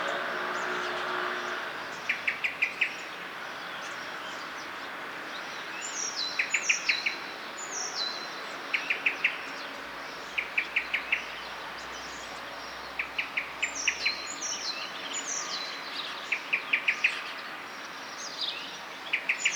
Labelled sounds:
Common Blackbird (Turdus merula)
- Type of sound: call